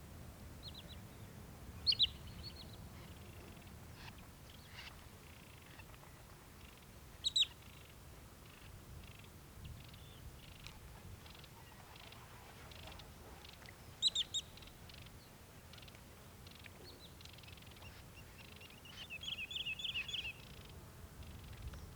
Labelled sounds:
Wood Sandpiper (Tringa glareola)
- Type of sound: flight call
- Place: Gmina Krzywiń (near Jerka), Kościan County, Greater Poland Voivodeship, Poland
- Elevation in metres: 70
- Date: 2021-08-10 10:33